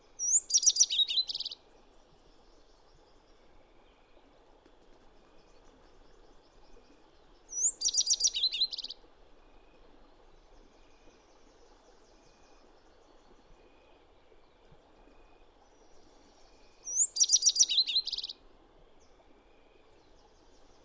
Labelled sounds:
Oaxaca Sparrow (Aimophila notosticta)
- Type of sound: song